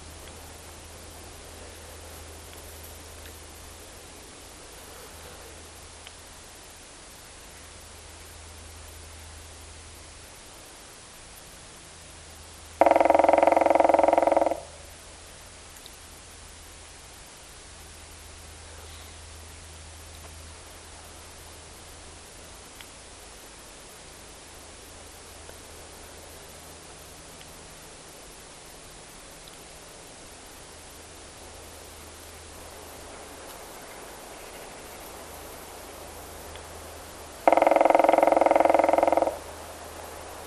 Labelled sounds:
Grey-headed Woodpecker (Picus canus)
- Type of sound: drumming